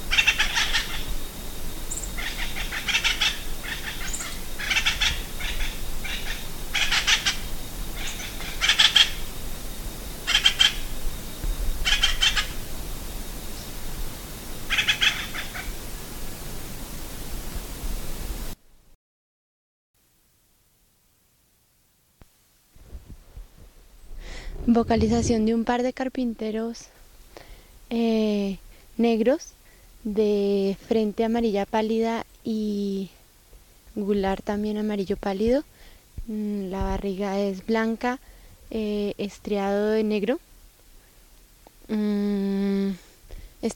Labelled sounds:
Acorn Woodpecker (Melanerpes formicivorus)
- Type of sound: song